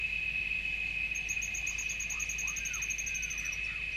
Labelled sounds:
Arrowhead Piculet (Picumnus minutissimus)
- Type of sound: song
- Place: Piste Citron, Saint-Laurent-du-Maroni, French Guiana
- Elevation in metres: 60
- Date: 2020-09-16 09:30